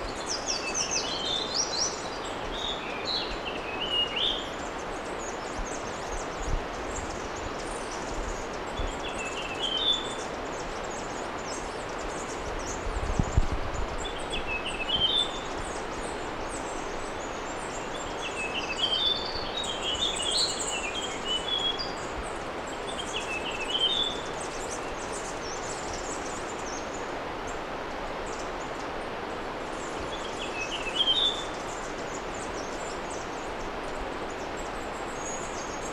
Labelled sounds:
Golden-fronted Whitestart (Myioborus ornatus)